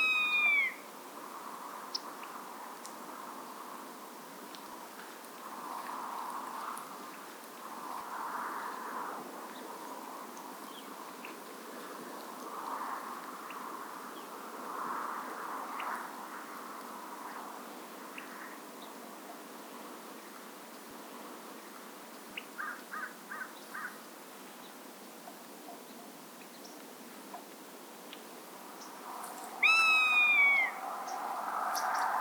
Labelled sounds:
Rough-legged Buzzard (Buteo lagopus)